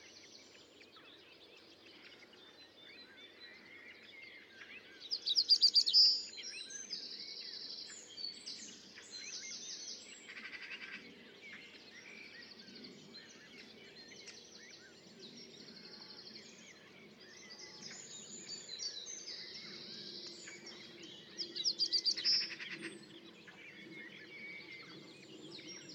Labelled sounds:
Common Reed Bunting (Emberiza schoeniclus)
- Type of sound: song
- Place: Wageningen, Wageningen, Gelderland, Netherlands
- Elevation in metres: 10
- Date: 2017-06-11 07:00
- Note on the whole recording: Bird singing in reed and willows